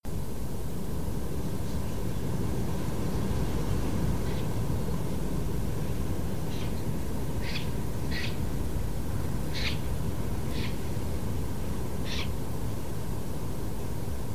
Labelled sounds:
Common Snipe (Gallinago gallinago)
- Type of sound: flight call
- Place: Amersfoort, Graaf Janlaan, Utrecht, Netherlands
- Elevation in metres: 10
- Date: 2019-03-25 04:10